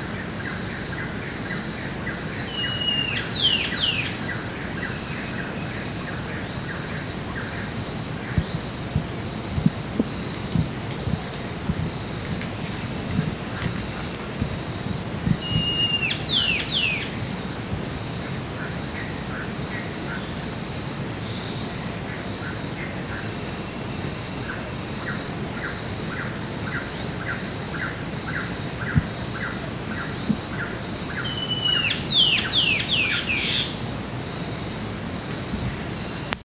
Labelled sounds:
Bare-eyed Antbird (Rhegmatorhina gymnops)
- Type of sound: song